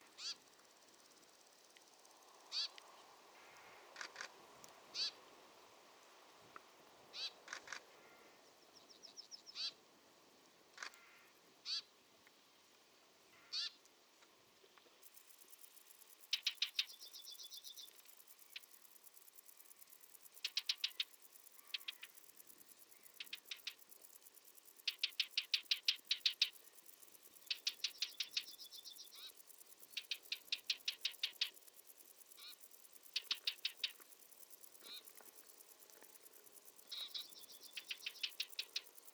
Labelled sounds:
Barred Warbler (Curruca nisoria)
- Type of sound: begging call
- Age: juvenile
- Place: Türju, Saaremaa Parish, Saare maakond, Estonia
- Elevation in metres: 0
- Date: 2020-07-10 10:00